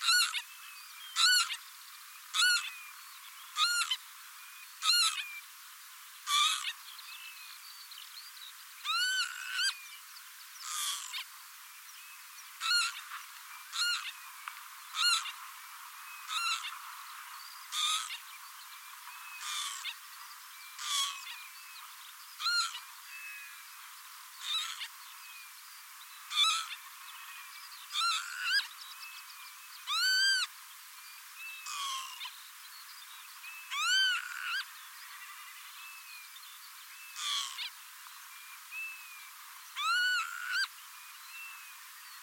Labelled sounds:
Northern Lapwing (Vanellus vanellus)